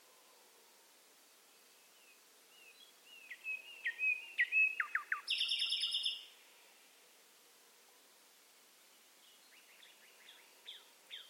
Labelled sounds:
Common Nightingale (Luscinia megarhynchos)
- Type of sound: song